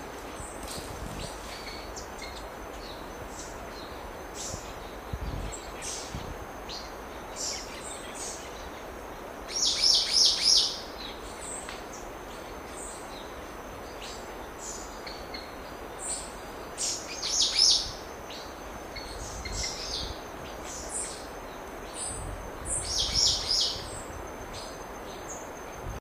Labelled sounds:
Yellow-green Grosbeak (Caryothraustes canadensis)
- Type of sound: call